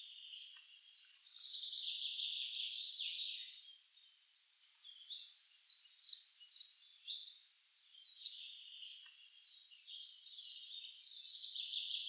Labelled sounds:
Common Firecrest (Regulus ignicapilla)
- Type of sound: song